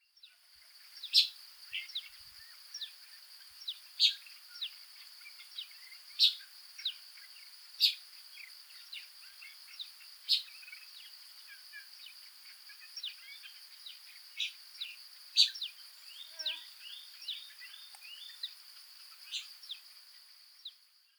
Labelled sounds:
Abbott's Babbler (Malacocincla abbotti)
- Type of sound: call
- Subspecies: altera
- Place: Houay Nhang, Dongmakkhai, Vientiane Prefecture, Laos
- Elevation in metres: 190
- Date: 2021-04-18 07:20
- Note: Different group from XC640065, XC640066, XC640067, XC640068